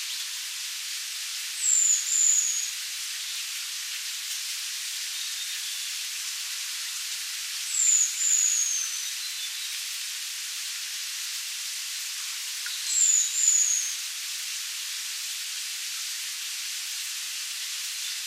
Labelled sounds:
Sri Lanka Whistling Thrush (Myophonus blighi)
- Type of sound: call
- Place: Nuwara Eliya, Nuwara Eliya, Central Province, Sri Lanka
- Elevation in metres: 2000
- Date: 2007-03-14 07:00
- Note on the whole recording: One bird, not seen ,but seen and heard here on March 13, 2007, in dense vegetation along stream in forest on lower slopes of Pidurutalagala